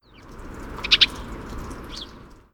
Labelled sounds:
House Sparrow (Passer domesticus)
- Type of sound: alarm call
- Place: Tellervonkatu, City Center, Jyväskylä, Central Finland, Finland
- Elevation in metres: 100
- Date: 2010-03-28 07:00